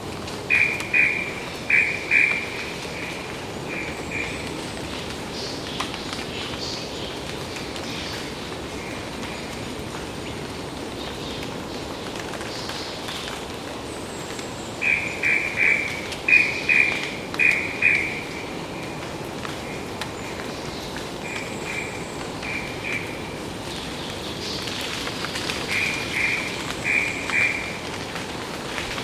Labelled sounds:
Greater Racket-tailed Drongo (Dicrurus paradiseus)
- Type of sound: call
- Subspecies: platurus
- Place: Central Catchment Nature Reserve, Singapore
- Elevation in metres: 60
- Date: 2013-08-12 09:00